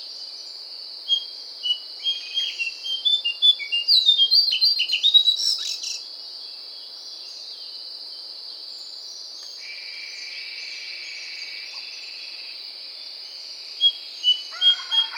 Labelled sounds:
Lesser Shortwing (Brachypteryx leucophris)
- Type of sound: song